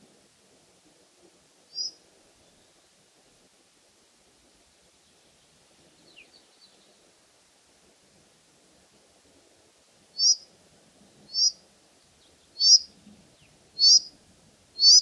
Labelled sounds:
Semicollared Flycatcher (Ficedula semitorquata)